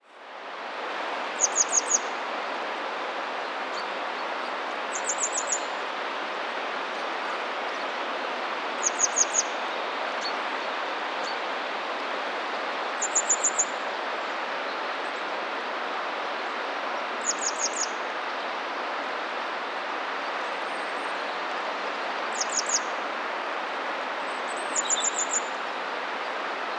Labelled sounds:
Grey Wagtail (Motacilla cinerea)
- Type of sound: song
- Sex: male
- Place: Mercantour National Park (near Breil-sur-Roya), Alpes-Maritimes, Provence-Alpes-Côte d'Azur, France
- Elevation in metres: 280
- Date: 2015-04-05 13:30
- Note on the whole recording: High pass filter (1500Hz, 6dB)